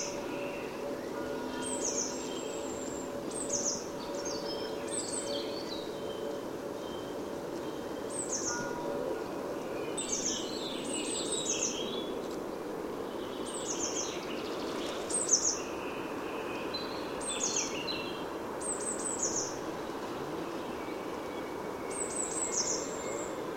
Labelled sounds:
Eurasian Blue Tit (Cyanistes caeruleus)
- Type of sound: call